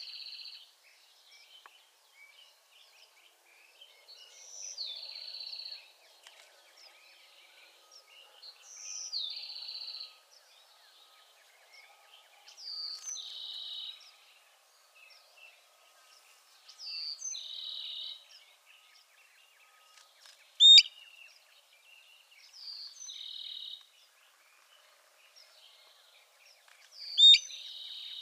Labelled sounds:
Northern Beardless Tyrannulet (Camptostoma imberbe)
- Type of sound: call